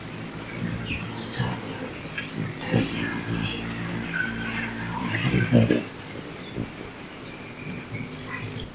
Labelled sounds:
Festive Coquette (Lophornis chalybeus)
- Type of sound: flight call
- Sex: male
- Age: adult
- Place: Folha Seca, Ubatuba, São Paulo, Brazil
- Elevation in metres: 120
- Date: 2021-09-26 14:18